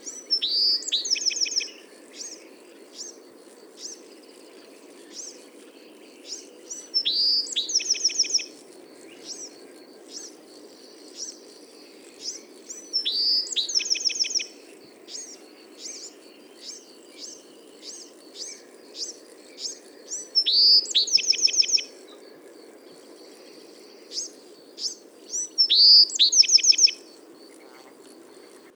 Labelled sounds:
Bewick's Wren (Thryomanes bewickii)